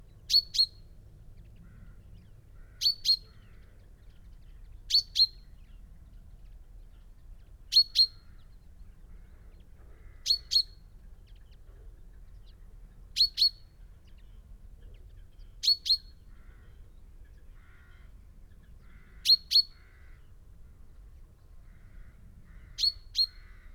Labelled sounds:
Common Chaffinch (Fringilla coelebs)
- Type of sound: call
- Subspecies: coelebs
- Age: adult
- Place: Ryedale Ditrict, (near Helperthorpe), North Yorkshire, England, United Kingdom
- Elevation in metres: 80
- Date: 2019-10-14 07:31